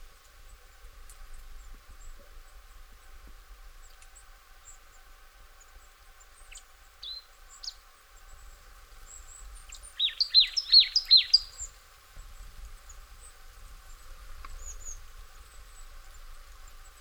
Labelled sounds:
Marsh Tit (Poecile palustris)
- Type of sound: song